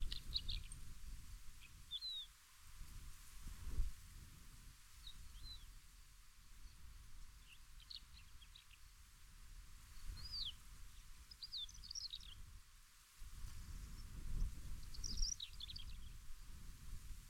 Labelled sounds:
Greater Short-toed Lark (Calandrella brachydactyla)
- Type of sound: song
- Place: Majorca (near Maria de la Salut), Illes Balears, Illes Balears, Spain
- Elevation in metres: 60
- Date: 2020-05-13 17:30